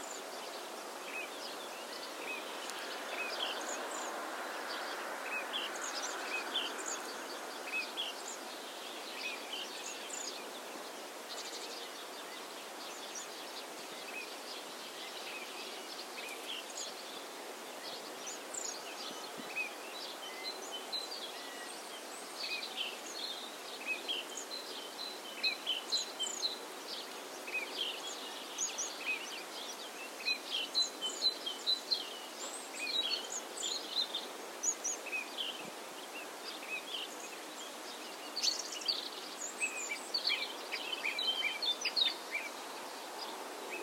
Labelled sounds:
Eurasian Blackcap (Sylvia atricapilla)